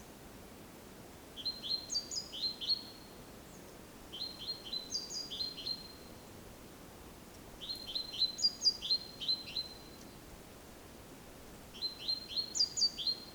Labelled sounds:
Great Tit (Parus major)
- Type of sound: song